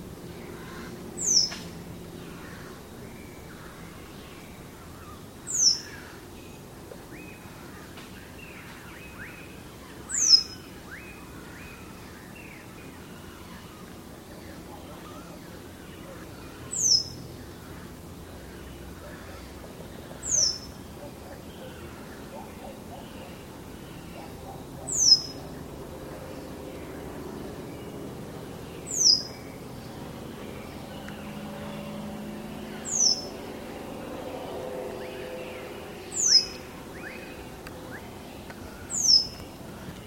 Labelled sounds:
Fan-tailed Warbler (Basileuterus lachrymosus)